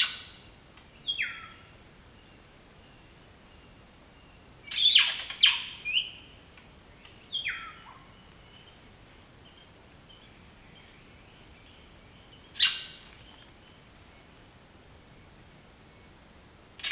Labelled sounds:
Tooth-billed Bowerbird (Scenopoeetes dentirostris)
- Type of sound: song